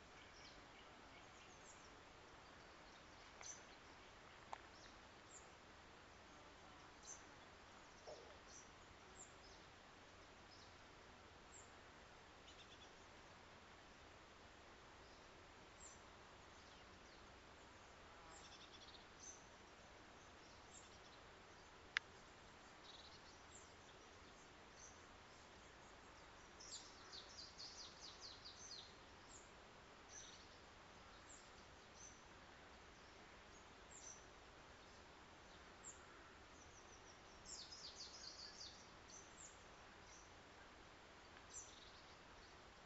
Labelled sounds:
Greenish Warbler (Phylloscopus trochiloides)
- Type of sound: call